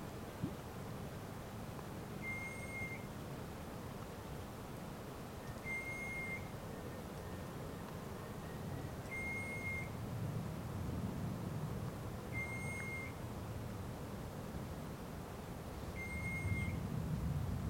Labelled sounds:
Bicolored Antpitta (Grallaria rufocinerea)